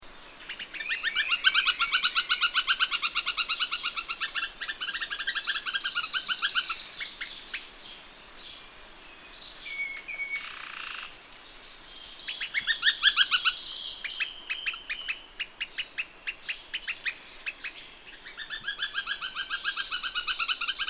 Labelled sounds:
Rufous-tailed Foliage-gleaner (Anabacerthia ruficaudata)
- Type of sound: dawn song
- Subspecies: ruficaudata
- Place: Miazi, Zamora-Chinchipe, Ecuador
- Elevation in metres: 940
- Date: 2011-08-15 06:20